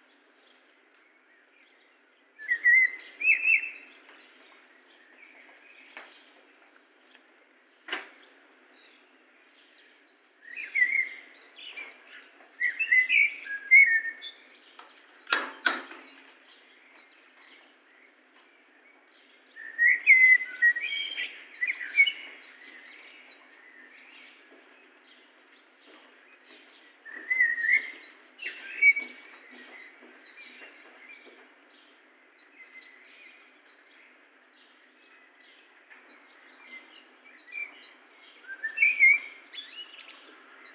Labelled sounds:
Common Blackbird (Turdus merula)
- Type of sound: song